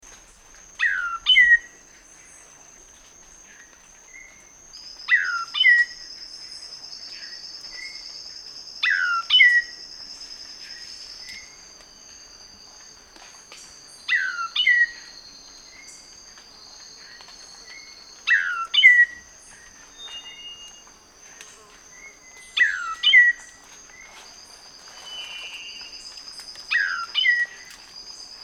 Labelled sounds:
Sooty-headed Wren (Pheugopedius spadix)
- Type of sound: call
- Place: Cerro Pirre, northwestern slope upper camp, Darien, Panama
- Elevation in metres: 1100
- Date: 2013-03-21 13:00
- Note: natural vocalization; calls from a single bird moving low in dense growth in somewhat stunted ridge top forest